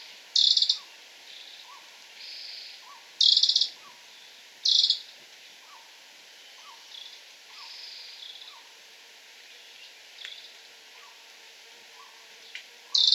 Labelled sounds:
Little Pied Flycatcher (Ficedula westermanni)